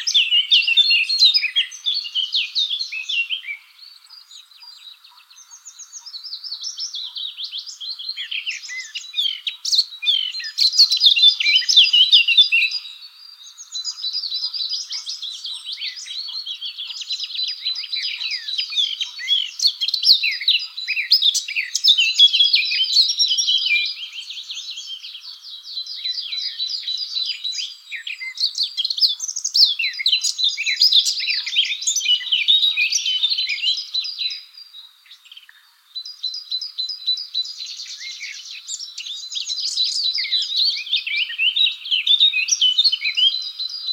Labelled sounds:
Eurasian Blackcap (Sylvia atricapilla)
- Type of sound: song